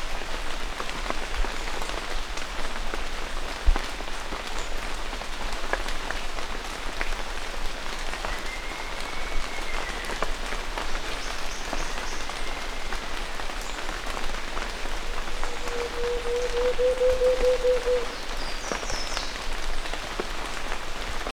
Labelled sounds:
Variegated Antpitta (Grallaria varia)
- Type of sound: song